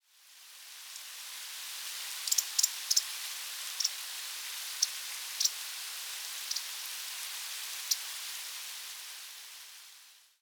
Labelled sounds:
Dark-bellied Cinclodes (Cinclodes patagonicus)
- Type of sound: call
- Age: adult
- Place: Curacautin, Malleco Province, Araucania, Chile
- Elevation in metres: 950
- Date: 2024-03-05 09:30
- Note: churrete patagonico.wav